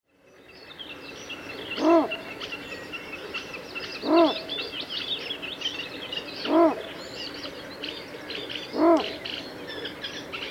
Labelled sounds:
Little Bittern (Ixobrychus minutus)
- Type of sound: song
- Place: Adazu poligons, Dzerves purvs, Latvia
- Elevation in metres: 10
- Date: 2013-05-25 04:00
- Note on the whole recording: Sounds slightly different, but most likely the same bird as in XC134761